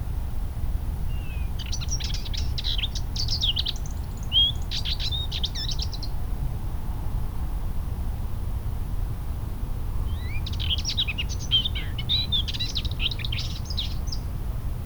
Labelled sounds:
Eastern Subalpine Warbler (Curruca cantillans)
- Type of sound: song